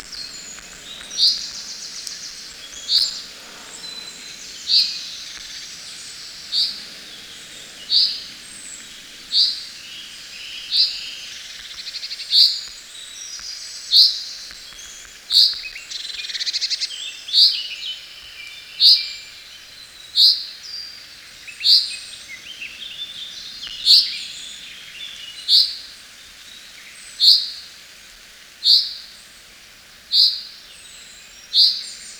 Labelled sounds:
Common Chaffinch (Fringilla coelebs)
- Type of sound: call
- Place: Northaw, Herts, United Kingdom
- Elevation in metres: 120
- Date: 2023-06-12 08:53